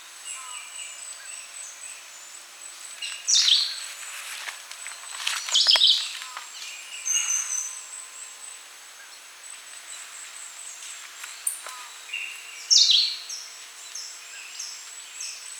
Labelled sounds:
Lesser Greenlet (Pachysylvia decurtata)
- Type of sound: song